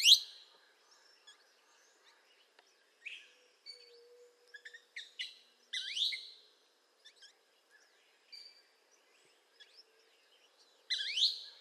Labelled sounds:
Thick-billed Kingbird (Tyrannus crassirostris)
- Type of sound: call